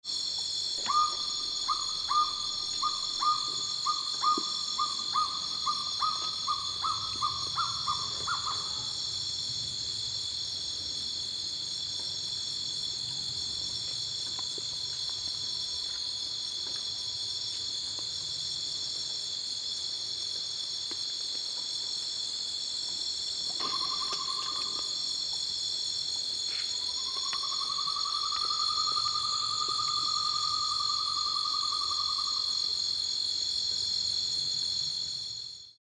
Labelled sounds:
Asian Barred Owlet (Glaucidium cuculoides)
- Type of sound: call, song
- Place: Prey Veng, Preah Vihear, Cambodia
- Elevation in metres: 90
- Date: 2012-12-26 18:07